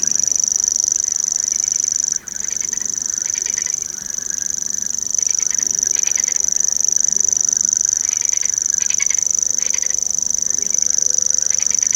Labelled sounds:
Common Grasshopper Warbler (Locustella naevia)
- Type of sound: song